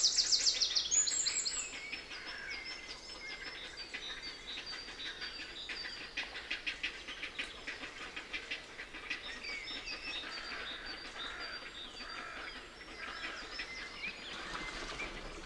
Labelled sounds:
Grey Heron (Ardea cinerea)